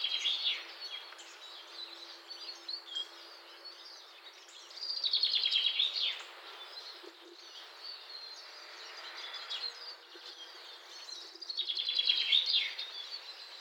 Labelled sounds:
Eurasian Siskin (Spinus spinus)